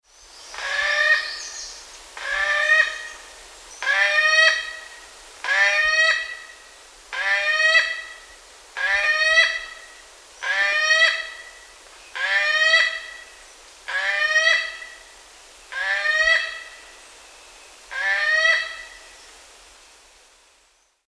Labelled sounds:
Black-billed Mountain Toucan (Andigena nigrirostris)
- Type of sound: song
- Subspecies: spilorhynchus
- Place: Hacienda Las Cruces, area La Ceja-Toche, Mpio Ibague, Tolima, Colombia
- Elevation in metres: 2800
- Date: 1998-06-18